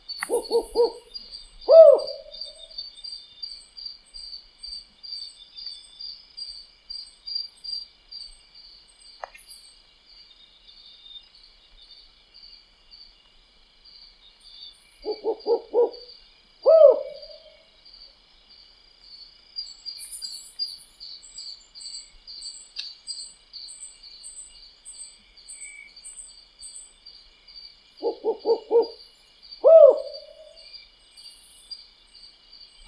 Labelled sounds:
Rufous-banded Owl (Strix albitarsis)
- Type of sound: song